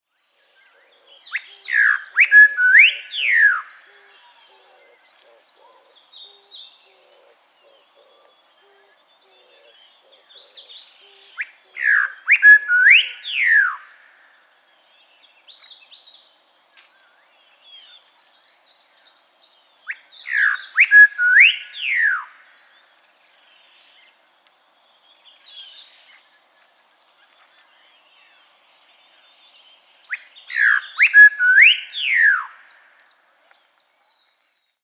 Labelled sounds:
Striated Laughingthrush (Grammatoptila striata)
- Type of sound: song
- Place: Tarkeghyang (near Helambu), Bagmati, Central Region, Nepal
- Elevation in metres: 2600
- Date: 2023-03-31 07:41